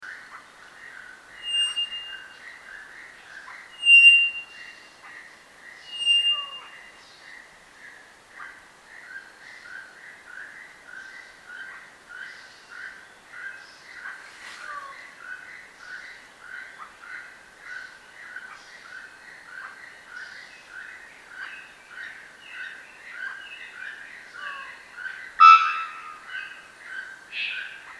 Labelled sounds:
Three-wattled Bellbird (Procnias tricarunculatus)
- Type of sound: song
- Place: San Gerardo Biological Station, Guanacaste, Costa Rica
- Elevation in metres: 1200
- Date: 2019-02-08